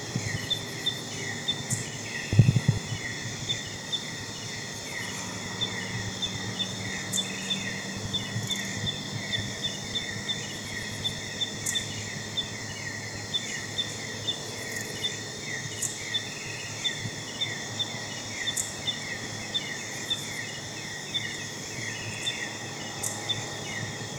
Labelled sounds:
Trigonocorypha unicolor
- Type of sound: calling song
- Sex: male
- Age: adult
- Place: Selangor, Ulu Gombak Field Study Centre, 20 km NW Kuala Lumpur, Malaysia
- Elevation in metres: 260
- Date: 1981-03-26 22:30
- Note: Filename: trun8102.wav; tape no.: 22/81r; anderes Individuum aus dieser Population aufgenommen